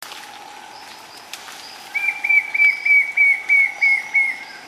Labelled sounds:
White-shouldered Fire-eye (Pyriglena leucoptera)
- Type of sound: song
- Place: Siderópolis, Santa Catarina, Brazil
- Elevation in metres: 110
- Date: 2011-10-01 09:00